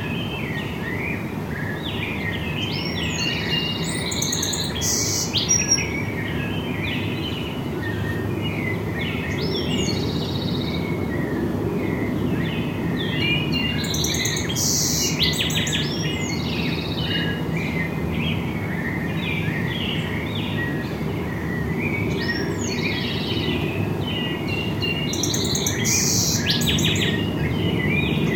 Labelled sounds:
Song Sparrow (Melospiza melodia)
- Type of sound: song